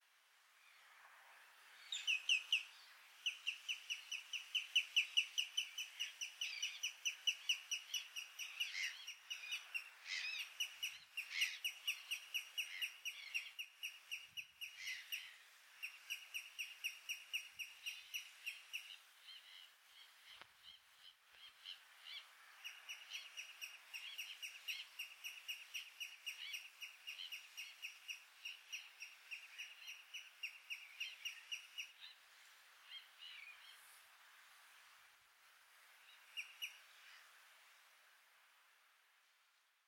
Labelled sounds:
Common Greenshank (Tringa nebularia)
- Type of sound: call
- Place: Langue de Barbarie NP, Saint-Louis, Senegal
- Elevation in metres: 0
- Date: 2015-04-05 05:45
- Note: Unusual (?) Greenshank call heard several times during the night and the previous night (full moon), presumably from one or a couple of birds feeding on the river bank